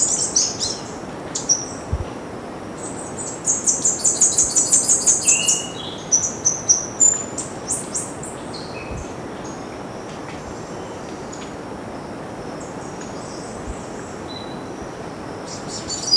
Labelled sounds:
Slate-colored Seedeater (Sporophila schistacea)
- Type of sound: song